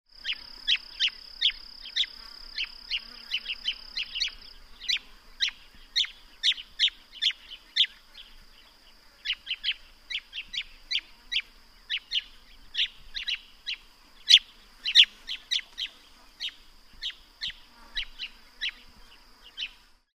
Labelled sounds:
White-browed Woodswallow (Artamus superciliosus)
- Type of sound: call
- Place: Wyperfeld National Park, Victoria, Australia
- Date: 2023-10-17 16:00